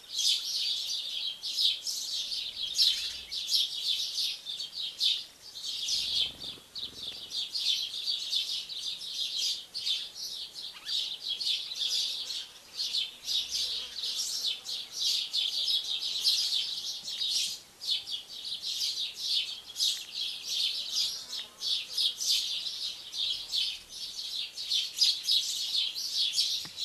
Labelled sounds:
House Sparrow (Passer domesticus)